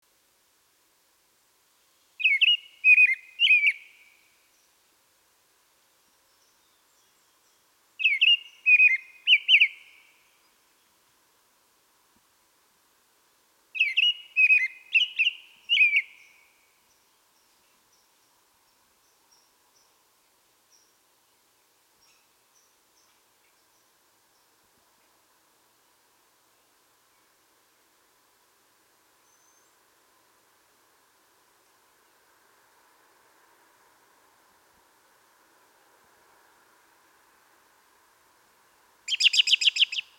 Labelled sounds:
American Robin (Turdus migratorius)
- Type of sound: call, song
- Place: Lake Bemidji State Park, Beltrami, Minnesota, United States
- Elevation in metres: 420
- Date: 2013-05-05 20:11